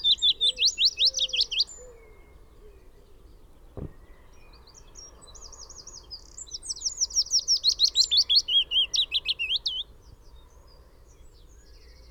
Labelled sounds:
Willow Warbler (Phylloscopus trochilus)
- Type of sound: song